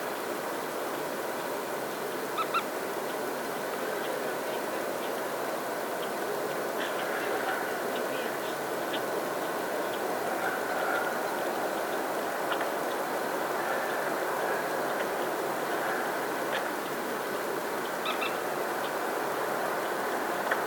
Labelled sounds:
Common Moorhen (Gallinula chloropus)
- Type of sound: nocturnal flight call
- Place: Uppsala, Uppsala, Uppsala län, Sweden
- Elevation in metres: 30
- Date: 2022-04-11 21:12
- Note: Nocmig in suburban Uppsala. I think it is a Moorhen but am not quite sure. Will check